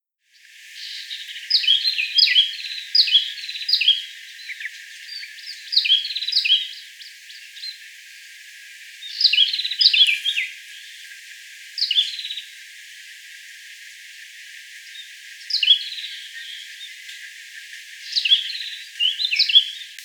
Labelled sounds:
Olive-backed Tailorbird (Orthotomus sepium)
- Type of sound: song
- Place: Secret Bay, Gilimanuk, Jembrana, Bali, Indonesia
- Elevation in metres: 10
- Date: 2019-06-12 10:00
- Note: Singing 3m height from Azadirachta indica tree in open car park area